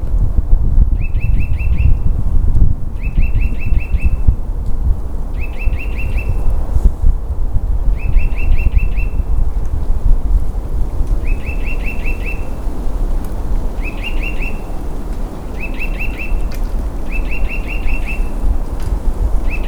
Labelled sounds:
Eurasian Nuthatch (Sitta europaea)
- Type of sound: song